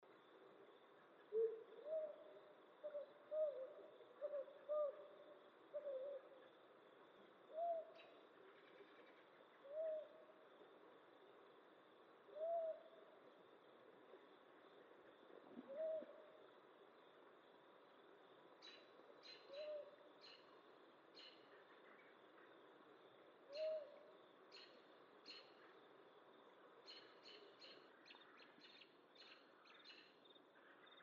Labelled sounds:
Flammulated Owl (Psiloscops flammeolus)
- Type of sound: call, song
- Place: Rucker Canyon, Chiricahua Mountains, United States
- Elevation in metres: 1800
- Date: 2015-05-30 19:44
- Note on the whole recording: Pair No 1, with, I believe, male song and female 'song/call', and increasing interactions in the second half of the recording; this was near a nest hole, but I don't know the context beyond that